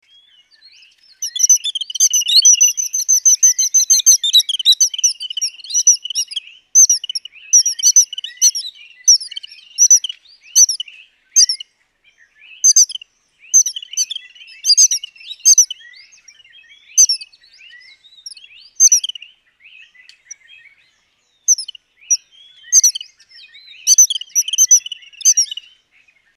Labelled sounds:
Yellow-billed Babbler (Argya affinis)
- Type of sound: song
- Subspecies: taprobanus
- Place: Kitulgala, Sri Lanka
- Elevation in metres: 80
- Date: 2014-03-27 11:30
- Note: natural vocalization; song from a pair of birds (part of a larger flock of the species) moving low through small trees at the edge of hotel grounds near second growth forest